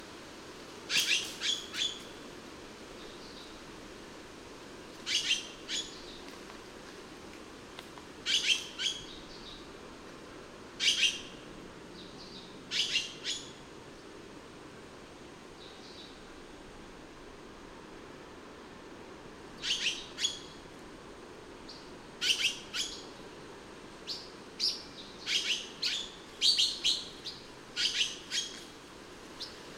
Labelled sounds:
Taiwan Blue Magpie (Urocissa caerulea)
- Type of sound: call
- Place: Meishan, Taiwan
- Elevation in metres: 850
- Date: 2021-03-18 16:30